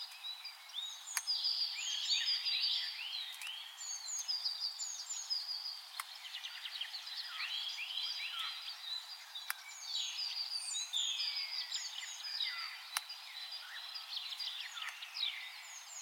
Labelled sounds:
Eurasian Jay (Garrulus glandarius)